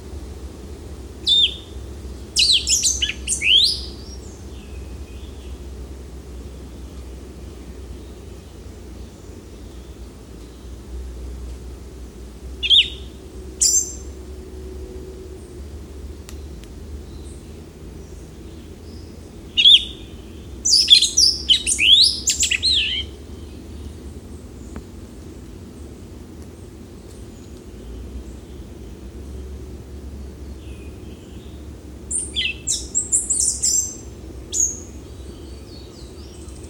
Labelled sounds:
Yellow-legged Thrush (Turdus flavipes)
- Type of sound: song